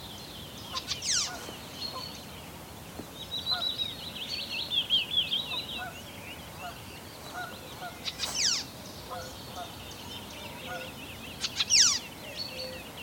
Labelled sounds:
Icterine Warbler (Hippolais icterina)
- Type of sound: song
- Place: Arrondissement Antwerpen (near Kalmthout), Antwerp, Flanders, Belgium
- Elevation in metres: 20
- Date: 2021-05-04 10:00